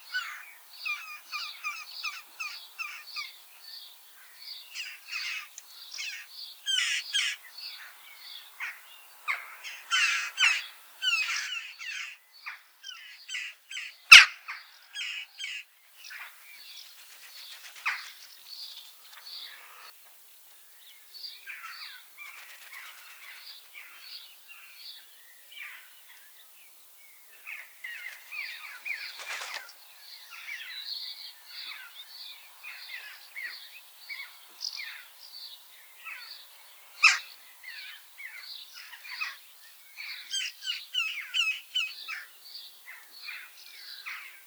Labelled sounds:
Western Jackdaw (Coloeus monedula)